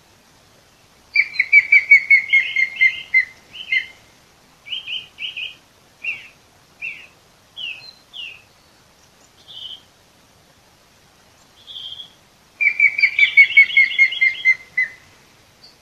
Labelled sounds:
Grey-headed Woodpecker (Picus canus)
- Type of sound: song